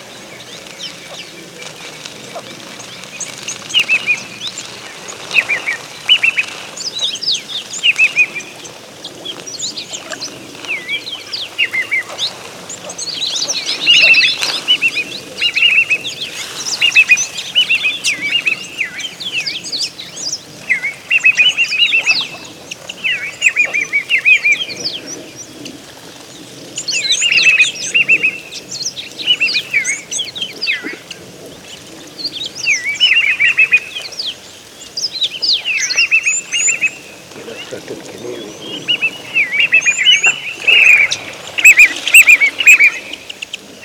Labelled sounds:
Red-faced Mousebird (Urocolius indicus)
- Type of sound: call